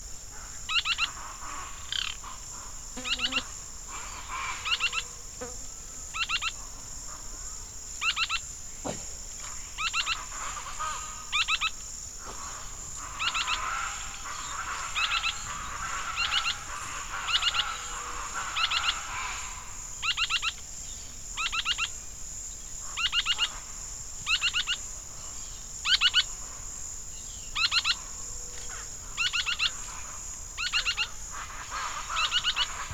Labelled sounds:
Cinereous-breasted Spinetail (Synallaxis hypospodia)
- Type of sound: call
- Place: Transpantaneira, Mato Grosso, Brazil
- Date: 2005-07-29 11:30
- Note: ID certainty 100%. (Archiv. tape 377 side B track 9 seq. B)